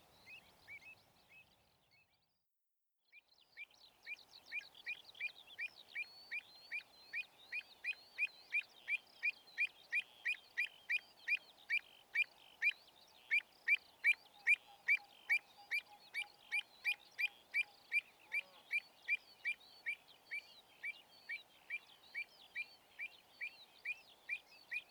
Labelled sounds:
Pied Avocet (Recurvirostra avosetta)
- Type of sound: alarm call